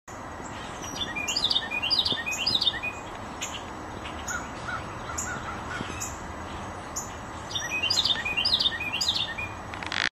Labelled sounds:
Carolina Wren (Thryothorus ludovicianus)
- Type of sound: song
- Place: Wilcks Lake, Farmville, Prince Edward County, Virginia, United States
- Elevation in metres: 100
- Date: 2015-10-06 09:48
- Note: Audio taken from mov file obtained using small Canon camera